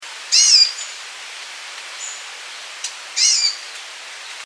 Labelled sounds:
Collared Sunbird (Hedydipna collaris)
- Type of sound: call
- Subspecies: elachior
- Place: Taita Hills, Chawia Forest, Kenya
- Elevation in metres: 1600
- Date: 2009-06-26